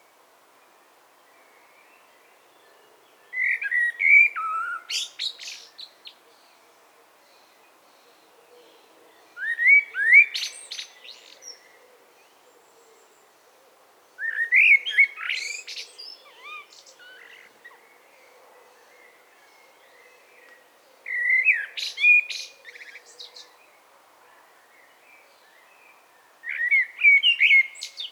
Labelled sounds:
Common Blackbird (Turdus merula)
- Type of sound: song